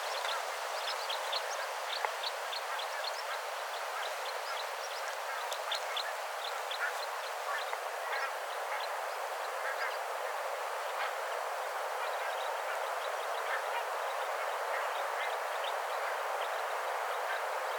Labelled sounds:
Red Crossbill (Loxia curvirostra)
- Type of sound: call, flight call
- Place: Gedser, Kroghage, Denmark
- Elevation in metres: 3
- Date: 2017-11-04 07:30
- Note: Call of birds (flock) on migration. Filtering option 'high pass' used in Audacity. In addition, a volume increase applied